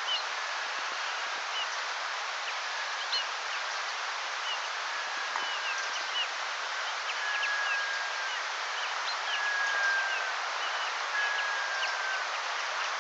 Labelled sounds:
Eurasian Bullfinch (Pyrrhula pyrrhula)
- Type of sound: call